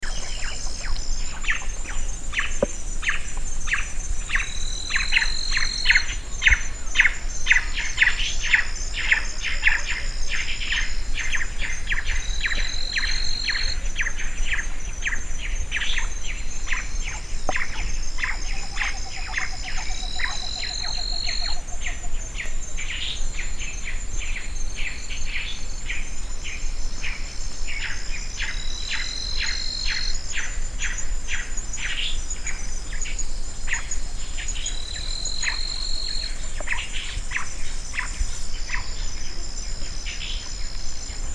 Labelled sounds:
Crested Coua (Coua cristata)
- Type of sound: song
- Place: Amoronjia-Orangéa, Diana, Antsiranana Province, Madagascar
- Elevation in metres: 50
- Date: 2021-02-27 16:15
- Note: Classic sound of dusk in Madagascar, especially in dry forest: a chorus of "laser-gun" vocalizations from Crested Couas!